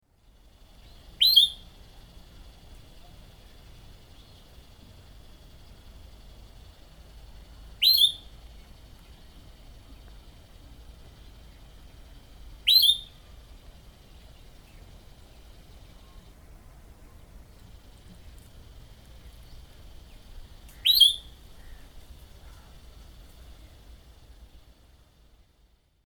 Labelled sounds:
Sombre Greenbul (Andropadus importunus)
- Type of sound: call
- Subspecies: oleaginus
- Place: Inhaca island, Mozambique
- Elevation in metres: 20
- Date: 2012-06-17 13:00